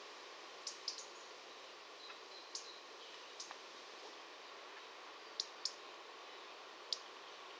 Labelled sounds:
European Robin (Erithacus rubecula)
- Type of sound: call
- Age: juvenile
- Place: Tähtvere Parish, Tartu maakond, Estonia
- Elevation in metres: 30
- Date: 2020-07-05 22:00